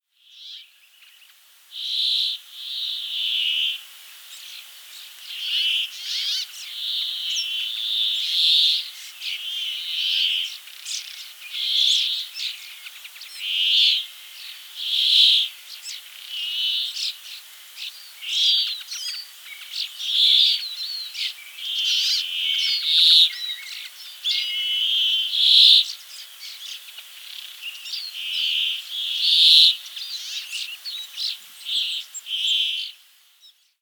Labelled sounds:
Brambling (Fringilla montifringilla)
- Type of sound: call, song
- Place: Levanger, Levanger, Nord-Trøndelag, Norway
- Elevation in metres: 20
- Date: 2015-05-04 08:00
- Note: Huge flock during migration. Song and call